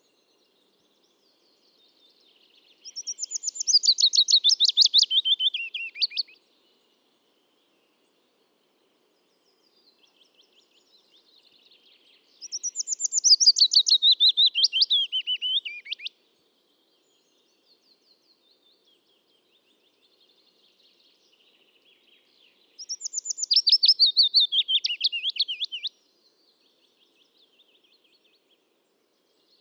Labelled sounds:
Willow Warbler (Phylloscopus trochilus)
- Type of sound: song